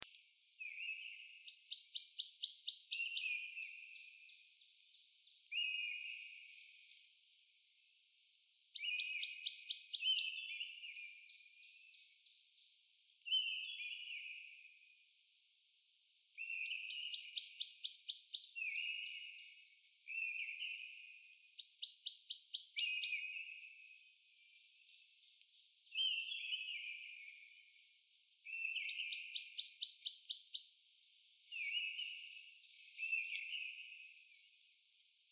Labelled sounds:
Coal Tit (Periparus ater)
- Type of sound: song
- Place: Zielonka Forest Landscape Park (near Zielonka), Wielkopolskie Voivodeship, Poland
- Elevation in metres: 103
- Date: 2012-03-04